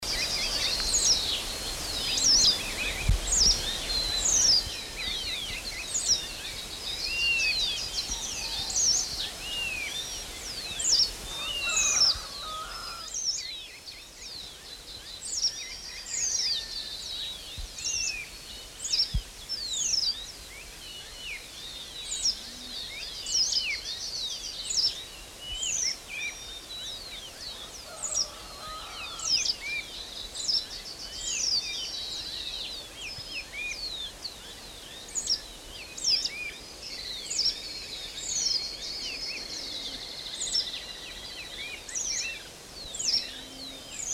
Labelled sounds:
White-naped Brushfinch (Atlapetes albinucha)
- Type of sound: song
- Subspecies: gutturalis
- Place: Colombia Finca Yerbabuenal (sobre Toche), canon del rio Toche, Tolima, Colombia
- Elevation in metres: 2400
- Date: 1998-06-24 05:30